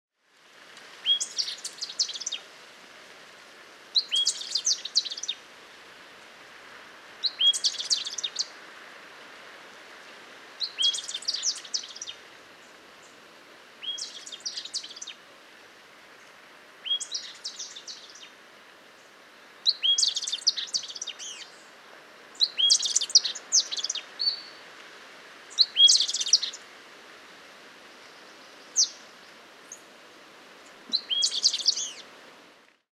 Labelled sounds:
White-vented Euphonia (Euphonia minuta)
- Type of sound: song
- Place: Altos del Maria area, Panama
- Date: 2015-02-26 14:00